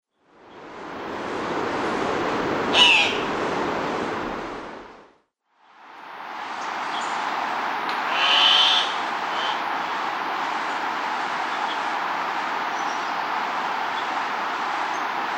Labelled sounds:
Andean Cock-of-the-rock (Rupicola peruvianus)
- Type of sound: call, song
- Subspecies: sanguinolentus
- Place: Pichincha: Mindo area, Ecuador
- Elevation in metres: 1500